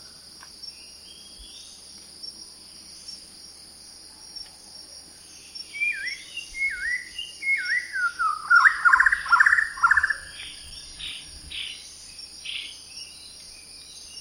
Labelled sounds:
White-crowned Shama (Copsychus stricklandii)